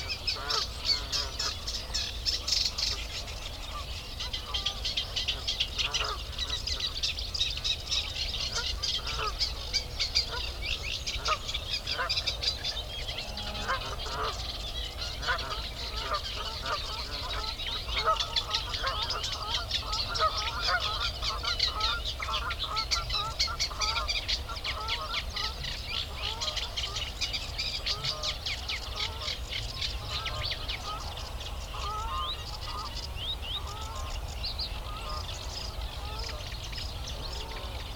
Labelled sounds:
Eurasian Reed Warbler (Acrocephalus scirpaceus)
- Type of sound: song